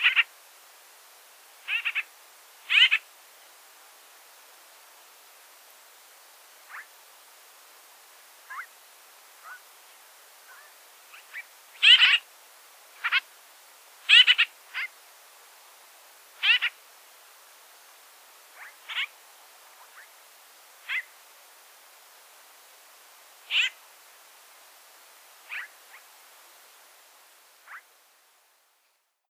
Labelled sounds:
White-winged Grosbeak (Mycerobas carnipes)
- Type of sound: call